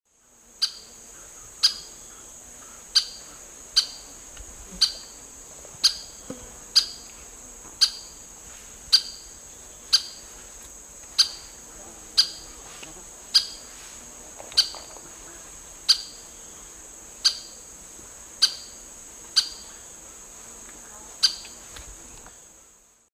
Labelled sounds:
Streaked Flycatcher (Myiodynastes maculatus)
- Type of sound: call, calls
- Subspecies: maculatus
- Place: Loreto: between Iquitos and mouth of Río Napo, Peru
- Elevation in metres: 100